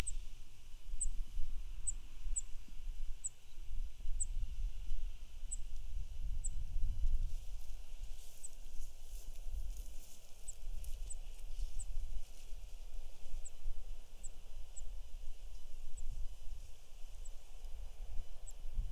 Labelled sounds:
Cape May Warbler (Setophaga tigrina)
- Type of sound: flight call
- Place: Westport, Bristol, Massachusetts, United States
- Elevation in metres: 0
- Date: 2013-09-09 06:30